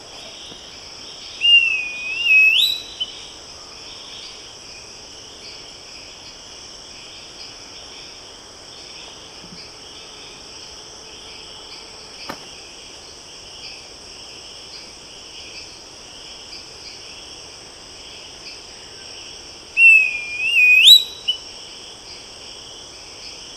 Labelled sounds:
Guianan Schiffornis (Schiffornis olivacea)
- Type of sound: song
- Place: Porto Grande, Porto Grande, Amapá, Brazil
- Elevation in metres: 90
- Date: 2016-03-14 08:30